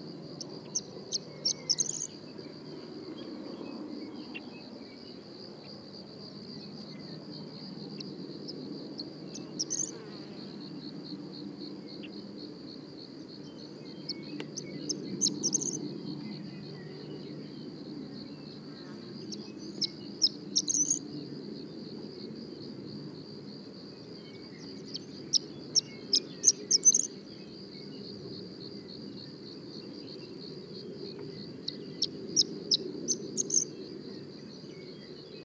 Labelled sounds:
Horned Lark (Eremophila alpestris)
- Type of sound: song